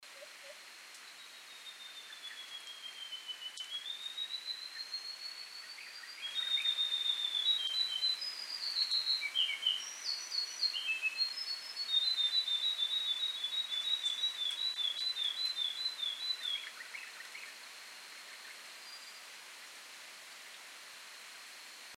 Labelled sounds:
White-browed Shortwing (Brachypteryx montana)
- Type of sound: song
- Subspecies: mindanensis
- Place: New Bataan, Compostela Valley, Davao Region, Philippines
- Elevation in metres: 1300
- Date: 2020-02-12 07:33